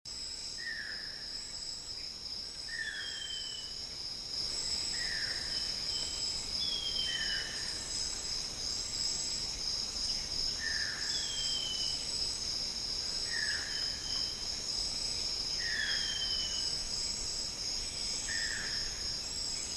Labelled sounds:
Collared Gnatwren (Microbates collaris)
- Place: PNN Chiribiquete, cunaré- Amú, Colombia
- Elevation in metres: 350
- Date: 2001-01-02